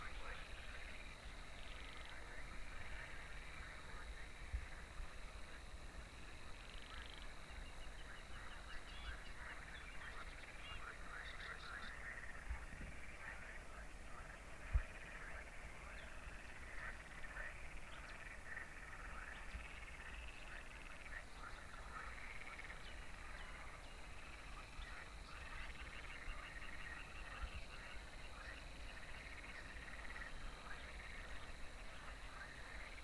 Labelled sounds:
Baillon's Crake (Zapornia pusilla)
- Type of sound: song
- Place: Arrondissement d'Abbeville (near Noyelles-sur-Mer), Somme, Hauts-de-France, France
- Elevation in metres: 0
- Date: 2021-06-01 01:45